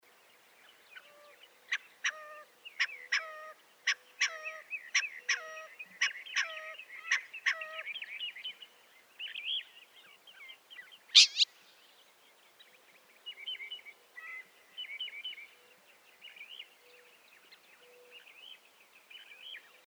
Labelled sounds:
Scaled Quail (Callipepla squamata)
- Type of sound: call, song
- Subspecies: pallida
- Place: State Line Road, Hidalgo County, New Mexico, United States
- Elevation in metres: 1200
- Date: 2015-06-16 05:50
- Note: Individual No 3 recorded here today; uncommon call type after one song